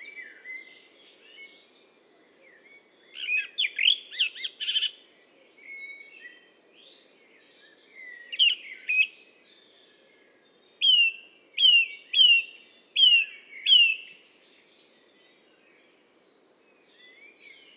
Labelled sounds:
Song Thrush (Turdus philomelos)
- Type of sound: song